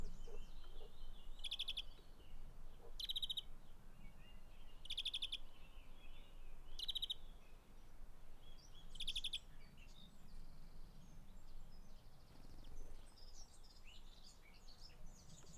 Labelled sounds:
European Greenfinch (Chloris chloris)
- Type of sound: call
- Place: Bonrepos, Hautes-Pyrénées, Occitanie, France
- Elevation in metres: 500
- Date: 2017-04-14 14:00
- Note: ME 66 - K6 + Zoom H4N